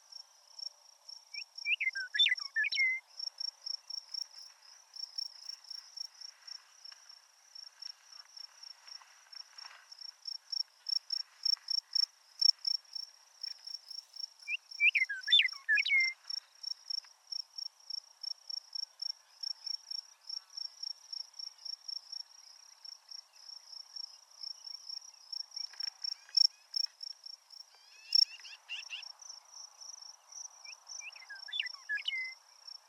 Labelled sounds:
Western Meadowlark (Sturnella neglecta)
- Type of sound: song